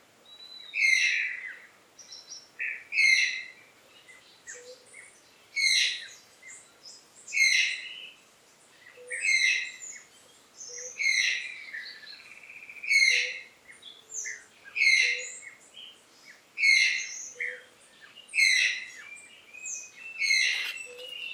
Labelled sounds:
Channel-billed Toucan (Ramphastos vitellinus)
- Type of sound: call